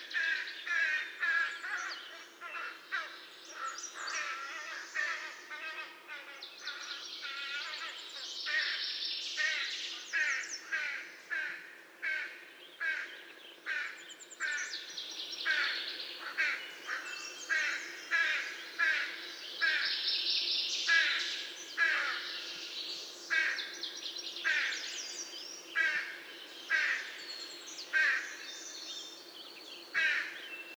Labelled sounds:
American Crow (Corvus brachyrhynchos)
- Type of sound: call